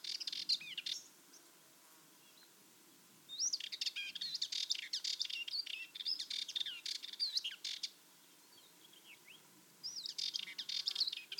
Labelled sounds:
Sardinian Warbler (Curruca melanocephala)
- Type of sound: song